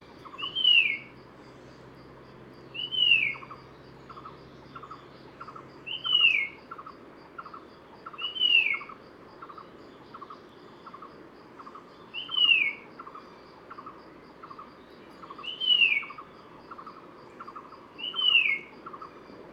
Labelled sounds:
Puff-throated Babbler (Pellorneum ruficeps)
- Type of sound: song
- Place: Nabang-Xima trail, Nabang, Dehong, Yunnan, China
- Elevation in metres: 420
- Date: 2014-04-22 09:00